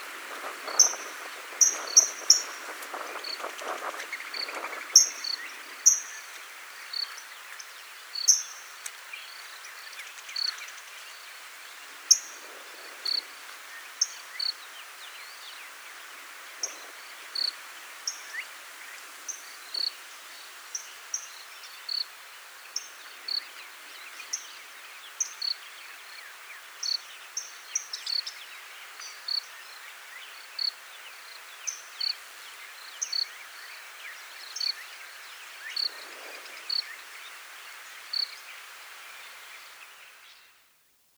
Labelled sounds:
Pyrrhuloxia (Cardinalis sinuatus)
- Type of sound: call